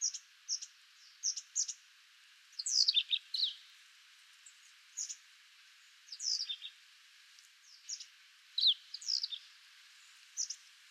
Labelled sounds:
Mexican Chickadee (Poecile sclateri)